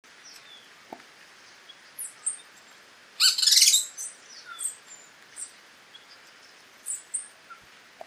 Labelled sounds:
Crested Becard (Pachyramphus validus)
- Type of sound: song
- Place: Pirenópolis, Goiás, Vagafogo, Brazil
- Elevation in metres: 900
- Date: 2017-06-30 10:41